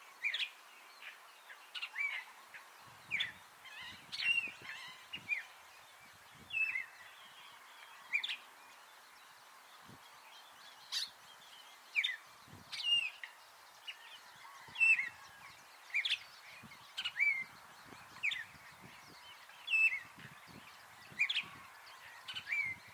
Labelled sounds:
Red-crested Cardinal (Paroaria coronata)